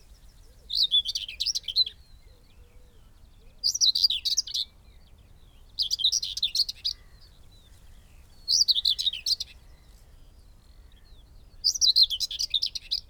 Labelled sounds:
Common Whitethroat (Curruca communis)
- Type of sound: song